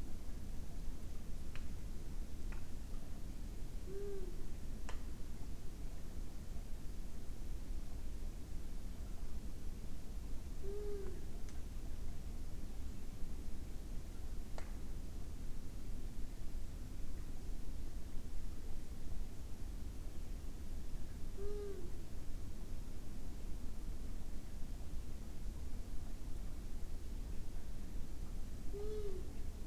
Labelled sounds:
Long-eared Owl (Asio otus)